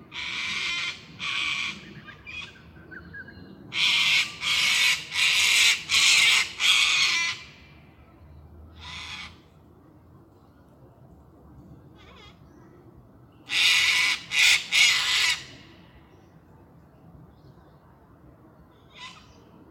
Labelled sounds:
Sulphur-crested Cockatoo (Cacatua galerita)
- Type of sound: call